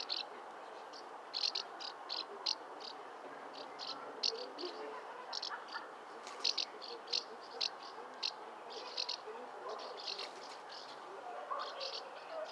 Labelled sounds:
Common House Martin (Delichon urbicum)
- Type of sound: flight call